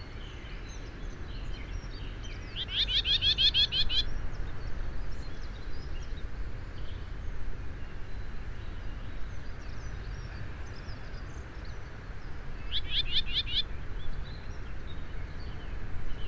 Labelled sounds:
Common Whitethroat (Curruca communis)